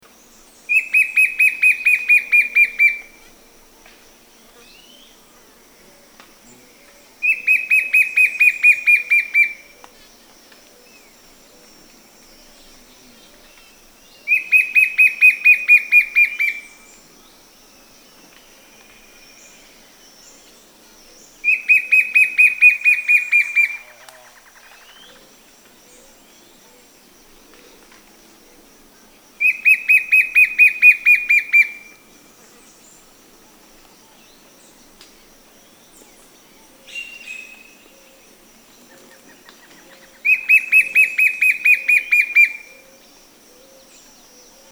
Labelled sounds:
East Amazonian Fire-eye (Pyriglena leuconota)
- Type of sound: canto
- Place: Serra da Curiosidade, Carolina-MA, Maranhão, Brazil
- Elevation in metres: 330
- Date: 2016-04-16 08:05
- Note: remarks:Fotografia; habitat:Mata Úmida de Baixão; recorder:Sony PCM-M10; microphone:Sennheiser ME-066; volume setting:6.; weather:Ensolarado